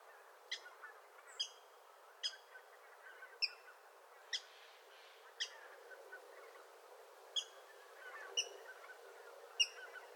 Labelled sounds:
Water Rail (Rallus aquaticus)
- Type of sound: call
- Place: Lelystad, Lelystad, Flevoland, Netherlands
- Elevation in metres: 0
- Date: 2021-11-04 13:18